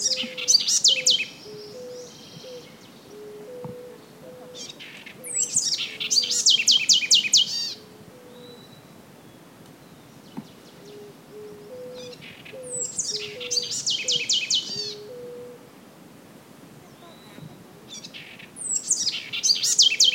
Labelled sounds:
House Wren (Troglodytes aedon)
- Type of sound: song